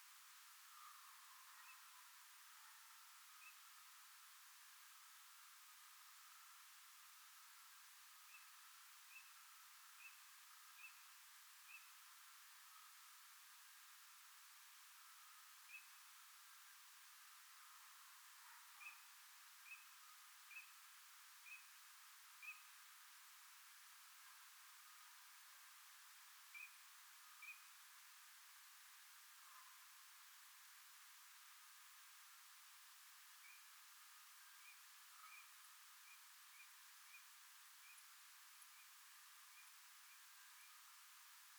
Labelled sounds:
Eurasian Teal (Anas crecca)
- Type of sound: nocturnal flight call
- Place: Osona (near Prats de Lluçanès), Barcelona, Catalunya, Spain
- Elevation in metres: 700
- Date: 2021-04-14 23:55